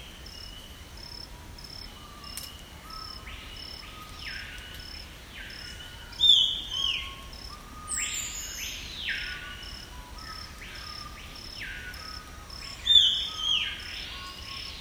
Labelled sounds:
Ringed Antpipit (Corythopis torquatus)
- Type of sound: song